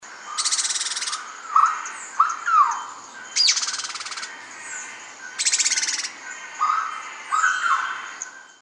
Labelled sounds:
Ochre-rumped Antbird (Drymophila ochropyga)
- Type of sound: Call
- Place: Serra do Mar National Park - Santa Virginia - Sao Paulo State, Brazil
- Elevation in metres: 900
- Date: 2001-08-28 10:47
- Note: Montane forest. Pair in dense vegetation with tree ferns